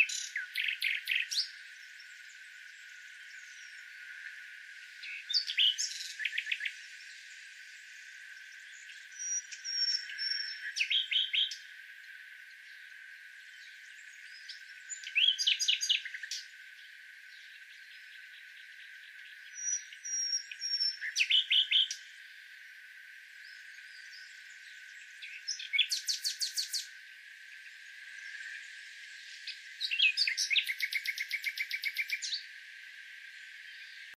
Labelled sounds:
Common Nightingale (Luscinia megarhynchos)
- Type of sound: song